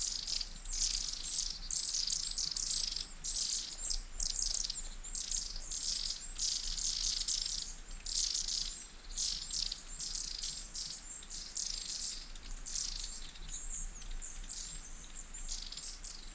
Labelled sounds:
Long-tailed Tit (Aegithalos caudatus)